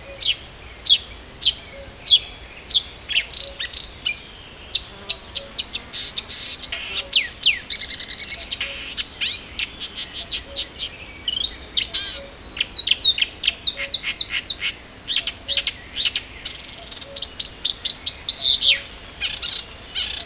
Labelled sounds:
Marsh Warbler (Acrocephalus palustris)
- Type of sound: song